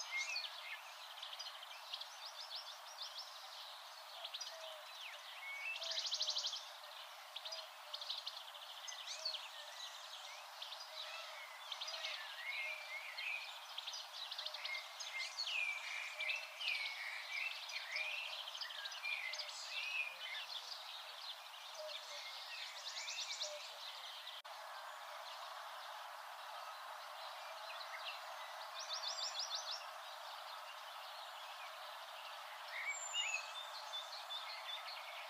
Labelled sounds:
Western Bonelli's Warbler (Phylloscopus bonelli)